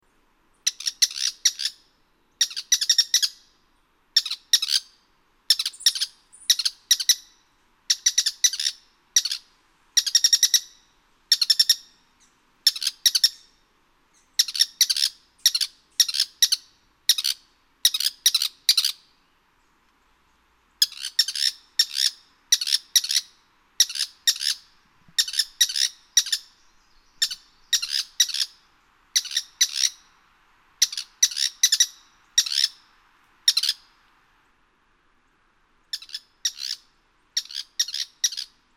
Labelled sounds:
Streak-breasted Treehunter (Thripadectes rufobrunneus)
- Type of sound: song
- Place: Parque Nacional Tapanti, La Esperanza entrance, Cartago, Costa Rica
- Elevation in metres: 2600
- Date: 2011-02-09 06:25
- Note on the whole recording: response to playback of XC71514